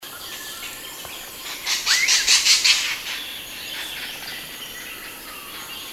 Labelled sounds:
Oriental Dollarbird (Eurystomus orientalis)
- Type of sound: flight call
- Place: Dong Nai, Tân Phú, Đồng Nai, Vietnam
- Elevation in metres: 120
- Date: 2018-03-26 08:00